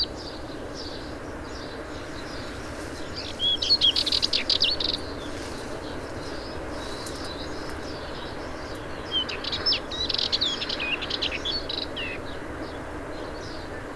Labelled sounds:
Sardinian Warbler (Curruca melanocephala)
- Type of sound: song